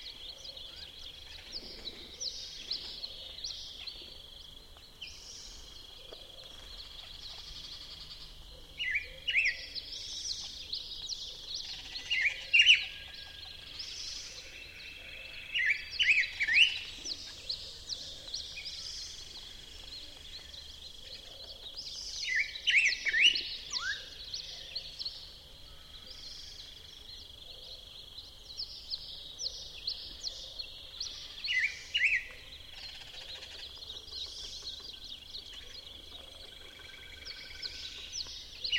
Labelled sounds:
Yellow Grosbeak (Pheucticus chrysopeplus)
- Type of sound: song